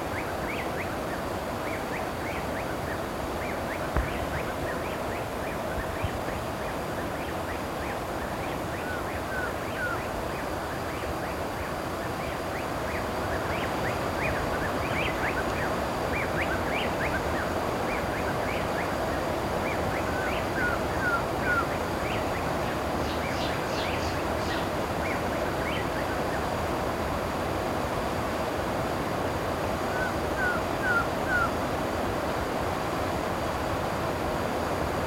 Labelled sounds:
Masked Trogon (Trogon personatus)